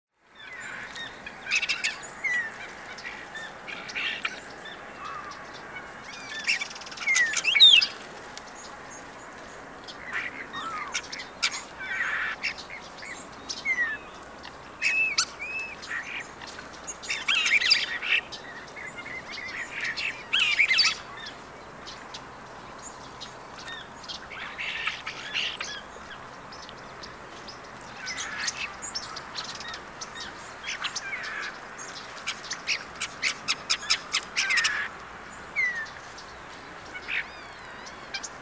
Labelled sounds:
Common Starling (Sturnus vulgaris)
- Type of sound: song
- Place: Otay Lakes, San Diego Co., California, United States
- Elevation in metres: 140
- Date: 2018-01-24 07:19
- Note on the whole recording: five